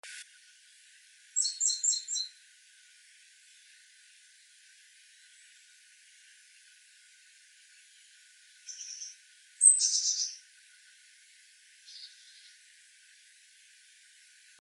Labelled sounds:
Great Tit (Parus major)
- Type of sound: call
- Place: Augsburg, Siebenbrunn-Süd north, Germany
- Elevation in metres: 500
- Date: 2017-10-13 07:00